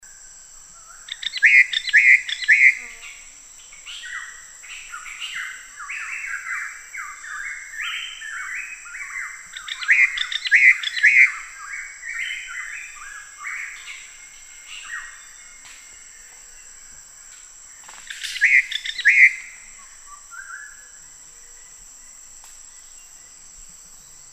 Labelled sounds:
Spangled Drongo (Dicrurus bracteatus)
- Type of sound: song
- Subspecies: carbonarius
- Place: Nimbokrang, Papua, New Guinea, Indonesia
- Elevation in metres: 150
- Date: 2009-07-08 08:20